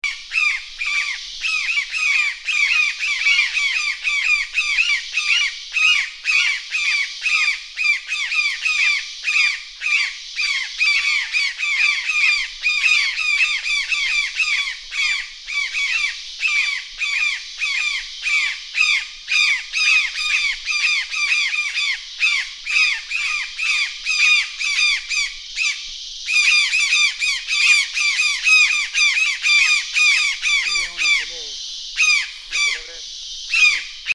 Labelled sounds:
Brown Jay (Psilorhinus morio)
- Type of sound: call
- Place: Eco Finca Luna del Puente, Santa Cruz de Yojoa, Departamento de Cortés, Honduras
- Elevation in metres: 650
- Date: 2019-07-04 10:52
- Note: Mobbing a boa